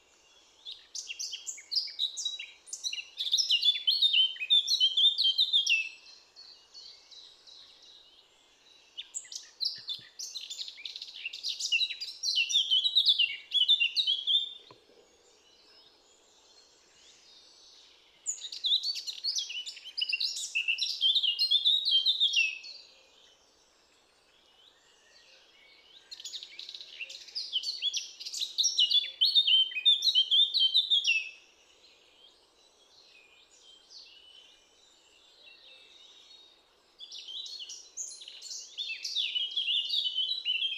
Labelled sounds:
Eurasian Blackcap (Sylvia atricapilla)